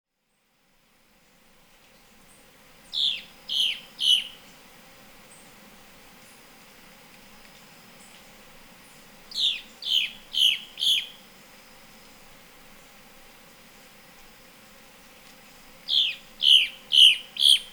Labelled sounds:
Black-billed Scythebill (Campylorhamphus falcularius)
- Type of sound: canto
- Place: Serra do Arrepio, Brazil
- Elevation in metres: 940
- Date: 2018-04-01 08:30